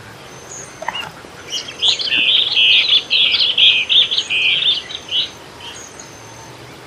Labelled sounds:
Yellow-bellied Elaenia (Elaenia flavogaster)
- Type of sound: song
- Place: Aparecida de Goiânia, Goiás - Serra das areias, Brazil
- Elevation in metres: 1000
- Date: 2020-12-19 8:25